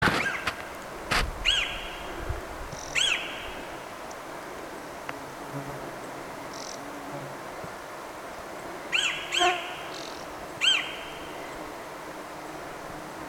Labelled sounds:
Siberian Jay (Perisoreus infaustus)
- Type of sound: call
- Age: adult
- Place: Momskiy Natsional'nyy Ulus, Sakha Republic, Russian Federation
- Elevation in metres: 750
- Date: 2021-07-07 07:00